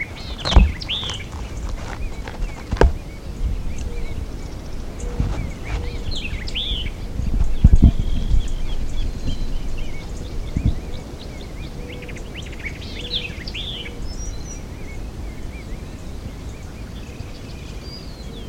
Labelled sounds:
White-eyed Vireo (Vireo griseus)
- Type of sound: song